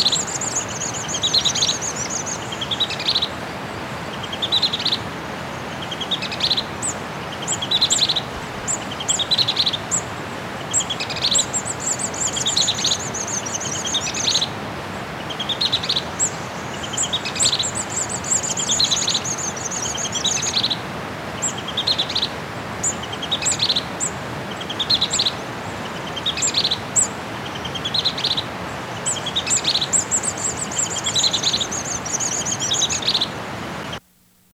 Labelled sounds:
Mouse-colored Tyrannulet (Phaeomyias murina)
- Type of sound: dawn song